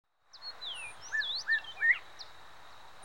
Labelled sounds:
Crested Bobwhite (Colinus cristatus)
- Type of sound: call
- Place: Chocontá, Cundinamarca, Colombia
- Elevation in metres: 2700
- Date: 2017-06-19 08:30